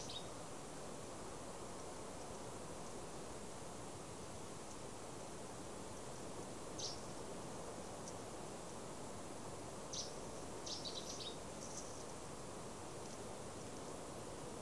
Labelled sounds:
Cetti's Warbler (Cettia cetti)
- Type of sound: song